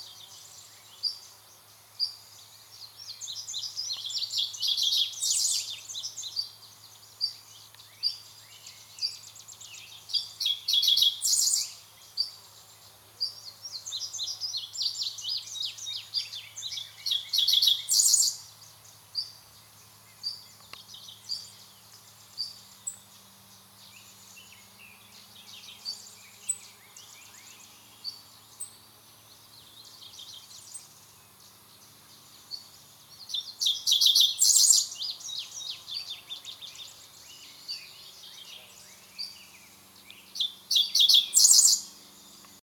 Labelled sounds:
Dickcissel (Spiza americana)
- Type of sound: song